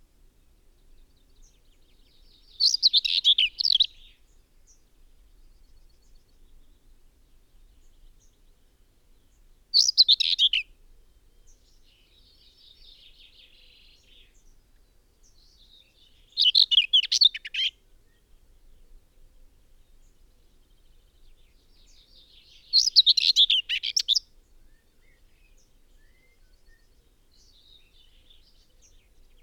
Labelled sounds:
Common Whitethroat (Curruca communis)
- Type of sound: song